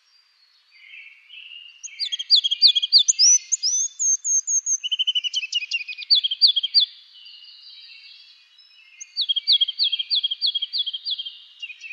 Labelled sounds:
Ruby-crowned Kinglet (Corthylio calendula)
- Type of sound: song